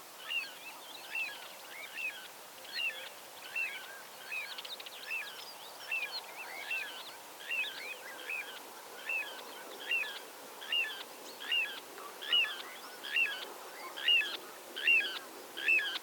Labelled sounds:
Little Ringed Plover (Charadrius dubius)
- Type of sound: song